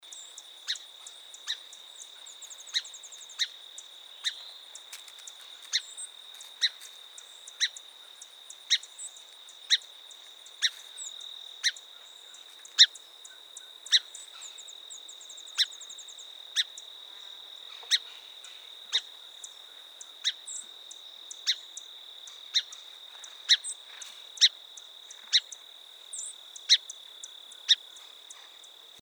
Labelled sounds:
Song Sparrow (Melospiza melodia)
- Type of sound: call
- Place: Oxford, Lafayette County, Mississippi, United States
- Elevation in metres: 90
- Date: 2015-11-11 12:00
- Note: Flushed from tall grass near a forest edge. There is also a background species that I have not identified. Sounds like soft song of FISP or SEWR perhaps. Distance from microphone ~5m. State waterfowl refuge along the margins of USACE flood control reservoir. Strip along the lake margins ~1km wide of moist soil grassland with mix of forbs, native warm season grasses (Andropogon, Schyzachyrium, Eragrostis, Aristida, etc.), and some sparse woody vegetation (Cephalanthus, Quercus saplings, etc.) bounded by oak hickory forest and, in places, pine plantation. Three or four shallow waterfowl impoundments partially flooded in the winter. Edited in Adobe Audition. Butterworth high-pass filter, order 3, cutoff frequency 1 kHz Fostex FR-2 digital recorder with Sennheiser microphone and Telinga pro 22" parabolic reflector